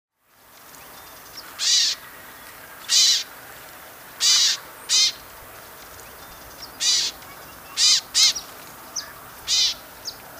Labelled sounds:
House Wren (Troglodytes aedon)
- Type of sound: call
- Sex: male
- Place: Bird and Butterfly Garden, Tijuana River Valley Regional Park, San Diego Co, California, United States
- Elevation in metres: 10
- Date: 2018-11-11 08:54